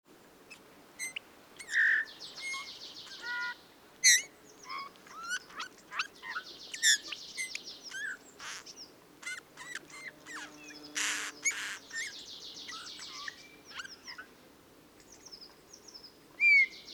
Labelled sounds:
Eurasian Bullfinch (Pyrrhula pyrrhula)
- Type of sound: song
- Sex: male
- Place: Stora Valsjön, Unden, Västergötland, Sweden
- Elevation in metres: 180
- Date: 2014-03-29 16:02